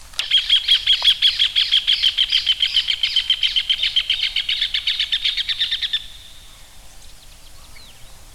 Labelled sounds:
Rufous Hornero (Furnarius rufus)
- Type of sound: song
- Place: Chapada dos Guimaraes, Mato Grosso, Brazil
- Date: 2005-07-20 06:45
- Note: ID certainty 100%. (Archiv. tape 371 side B track 29 seq. A)